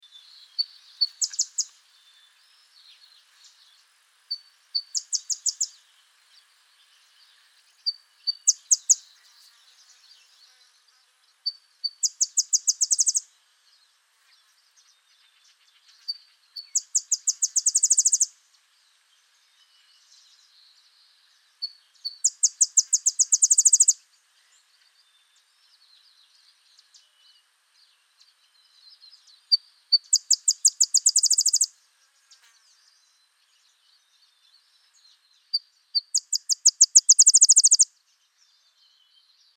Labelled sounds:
Rufous-winged Sparrow (Peucaea carpalis)
- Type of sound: song
- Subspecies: carpalis
- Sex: male
- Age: adult
- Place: San Bernardino National Wildlife Refuge, Cochise County, Arizona, United States
- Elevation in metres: 1100
- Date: 2020-04-29 11:45
- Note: singing from a semi-exposed perch 2 m up on a mesquite, taking off at the end; different from the one recorded before